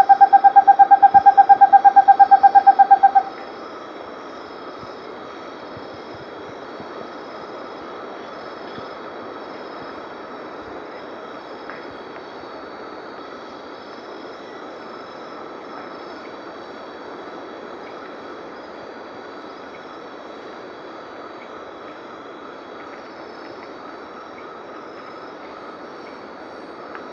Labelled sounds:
Black-capped Screech Owl (Megascops atricapilla)